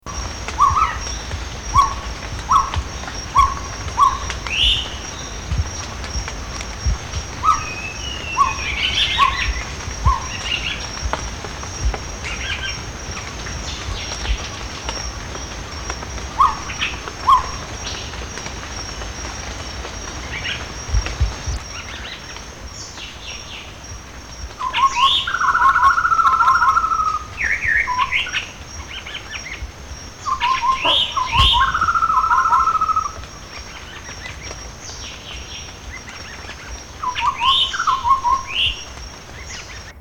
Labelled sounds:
Chestnut-rumped Babbler (Stachyris maculata)
- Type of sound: call, song
- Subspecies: maculata
- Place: Borneo Rainforest Lodge, Danum Valley, Sabah, Borneo, Malaysia
- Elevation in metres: 150
- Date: 1996-12-24 08:30